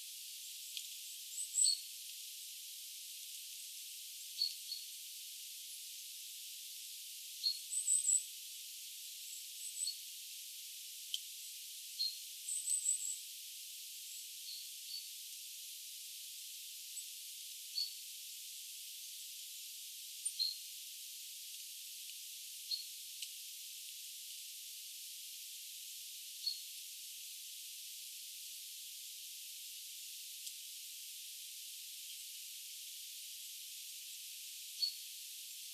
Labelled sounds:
Goldcrest (Regulus regulus)
- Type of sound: call